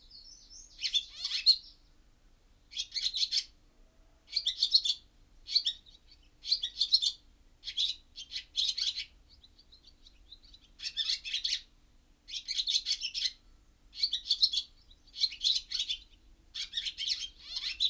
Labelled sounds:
Barn Swallow (Hirundo rustica)
- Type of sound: song